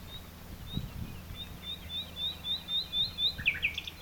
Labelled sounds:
Common Nightingale (Luscinia megarhynchos)
- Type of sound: dawn song
- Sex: male
- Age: adult
- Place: Le Crotoy, Somme, Hauts-de-France, France
- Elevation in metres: 10
- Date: 2021-05-24 09:23